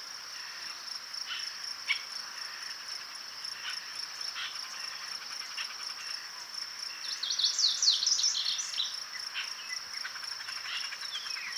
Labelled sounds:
Bullock's Oriole (Icterus bullockii)